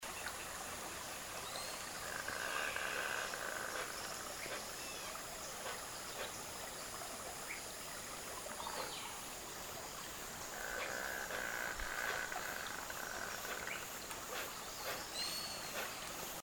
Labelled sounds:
Anhinga (Anhinga anhinga)
- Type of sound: call
- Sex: male
- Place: Bosque Ripario Rio Bodoquero - Vd San Jorge; Morelia, Caquetá, Colombia
- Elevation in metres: 240
- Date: 2021-11-21 10:00